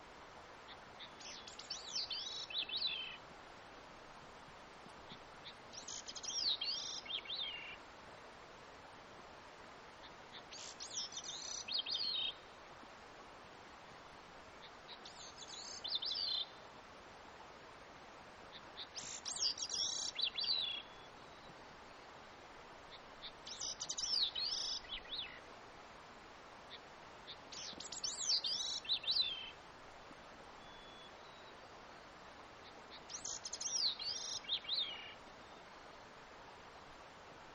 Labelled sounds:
Grey-cheeked Thrush (Catharus minimus)
- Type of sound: song